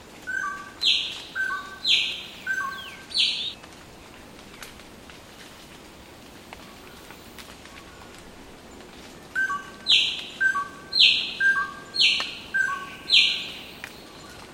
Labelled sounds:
Greater Racket-tailed Drongo (Dicrurus paradiseus)
- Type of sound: call, song
- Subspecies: platurus
- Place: Central Catchment Nature Reserve, Singapore
- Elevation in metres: 60
- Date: 2013-08-12 09:00